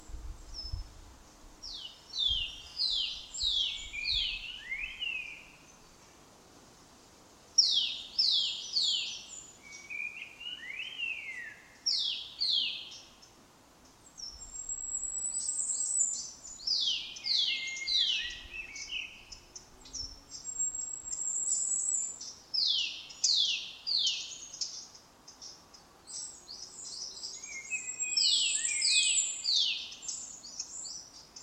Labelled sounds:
Eurasian Nuthatch (Sitta europaea)
- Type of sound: call
- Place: Monte do Sameiro, Braga, Portugal
- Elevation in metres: 500
- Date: 2024-03-19 10:46